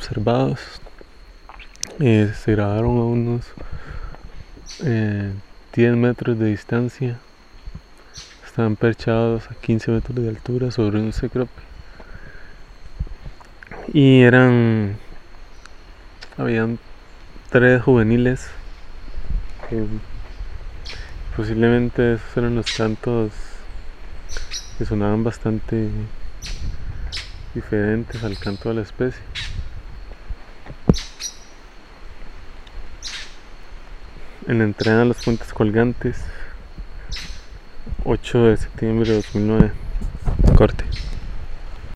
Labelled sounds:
Black-headed Saltator (Saltator atriceps)
- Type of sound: call